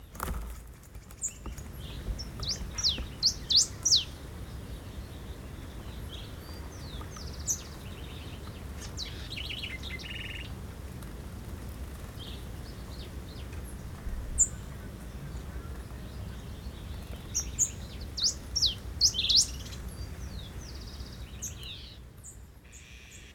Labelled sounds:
Black-and-rufous Warbling Finch (Poospiza nigrorufa)
- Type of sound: song
- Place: Victoria, Entre Ríos, Argentina
- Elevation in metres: 10
- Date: 2021-10-30 10:00